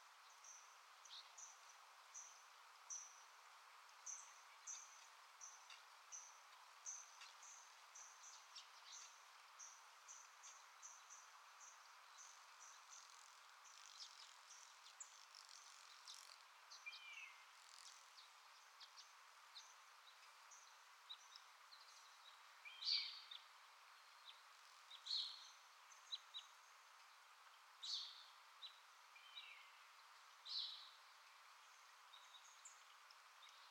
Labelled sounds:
Red-tailed Hawk (Buteo jamaicensis)
- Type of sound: flight call